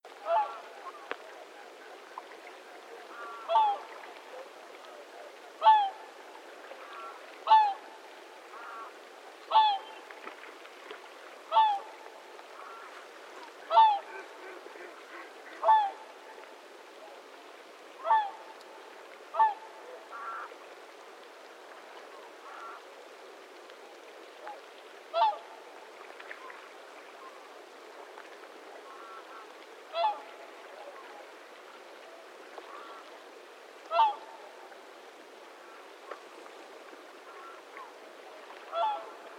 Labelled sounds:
Whooper Swan (Cygnus cygnus)
- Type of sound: call, song
- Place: Gedser, Kroghage, Denmark
- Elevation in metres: 0
- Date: 2011-03-06 18:57
- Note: Wing beats from flyby mute swan can also be hear - very weak